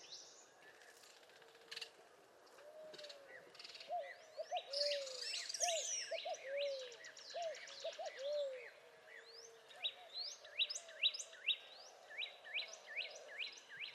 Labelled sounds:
Rose-throated Becard (Pachyramphus aglaiae)
- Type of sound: call